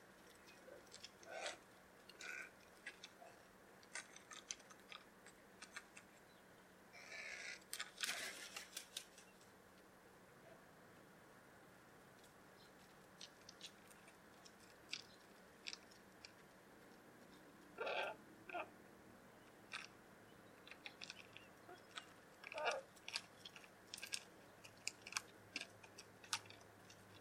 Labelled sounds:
Hooded Crow (Corvus cornix)